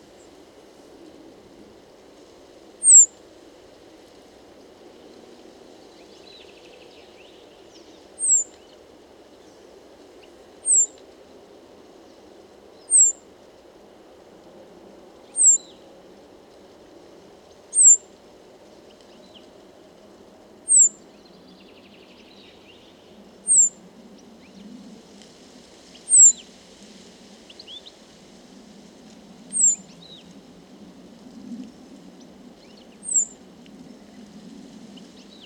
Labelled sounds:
Cirl Bunting (Emberiza cirlus)
- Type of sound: call